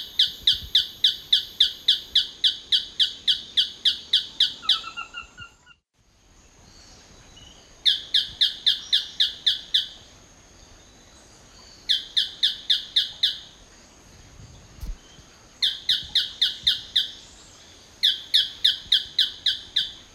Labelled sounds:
Western Woodhaunter (Automolus virgatus)
- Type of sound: song